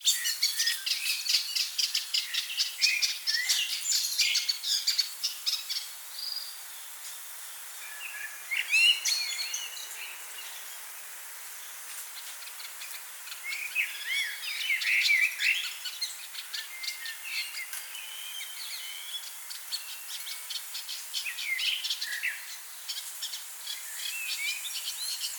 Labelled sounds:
Eurasian Reed Warbler (Acrocephalus scirpaceus)
- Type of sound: song
- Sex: male
- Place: Langgewann, Heidelberg, Baden-Württemberg, DE, Germany
- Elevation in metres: 110
- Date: 2022-05-22 10:20